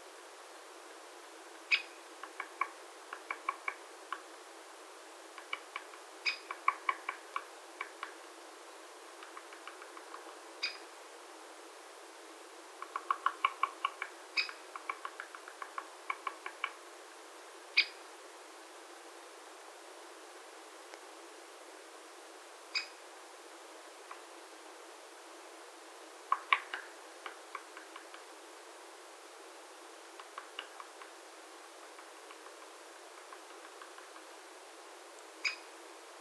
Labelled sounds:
Great Spotted Woodpecker (Dendrocopos major)